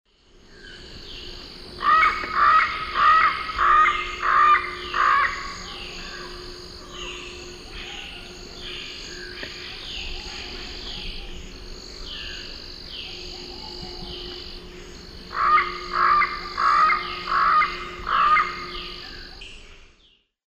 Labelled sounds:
Yellow-crowned Amazon (Amazona ochrocephala)
- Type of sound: calls
- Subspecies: nattereri
- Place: Sucumbíos: 'La Selva Jungle Lodge', n bank Río Napo, Ecuador
- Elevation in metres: 220